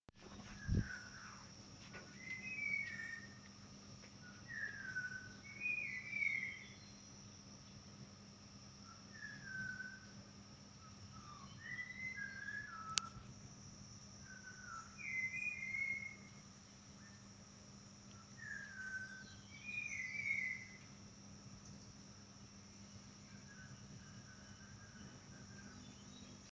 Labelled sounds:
Malabar Whistling Thrush (Myophonus horsfieldii)
- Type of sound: call, song
- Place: Bardez (near Penha de França), North Goa, Goa, India
- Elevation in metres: 40
- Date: 2018-11-20 06:20